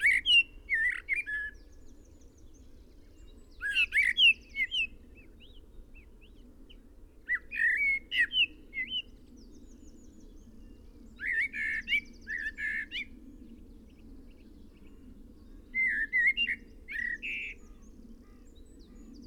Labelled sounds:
Common Blackbird (Turdus merula)
- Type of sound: song